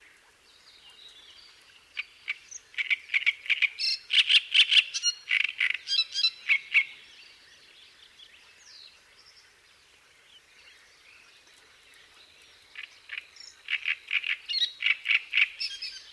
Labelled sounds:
Great Reed Warbler (Acrocephalus arundinaceus)
- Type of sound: song
- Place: Warta river, Poland
- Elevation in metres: 15
- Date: 2005-05-26 13:00